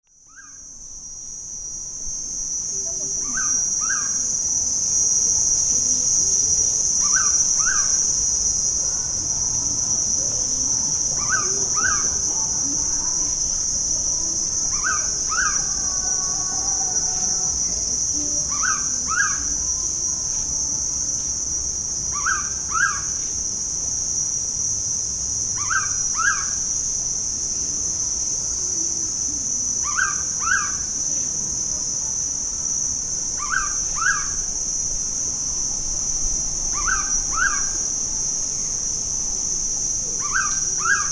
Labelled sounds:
Mangrove Pitta (Pitta megarhyncha)
- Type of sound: song
- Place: Krabi, mangrove boardwalk, Thailand
- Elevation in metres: 0
- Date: 2011-03-25 08:30